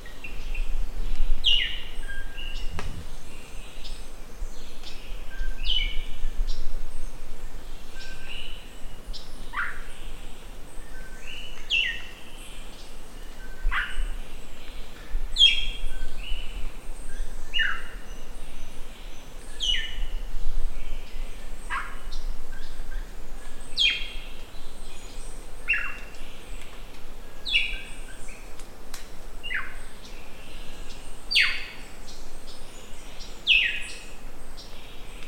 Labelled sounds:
Pearly-eyed Thrasher (Margarops fuscatus)
- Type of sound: song